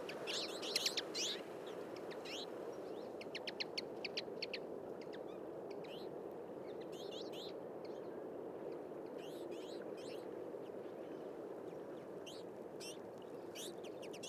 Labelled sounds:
Twite (Linaria flavirostris)